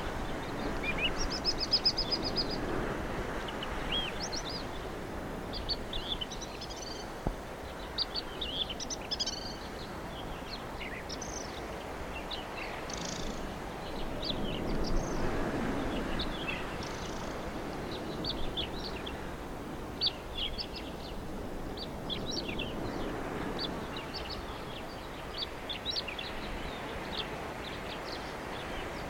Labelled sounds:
Melodious Lark (Mirafra cheniana)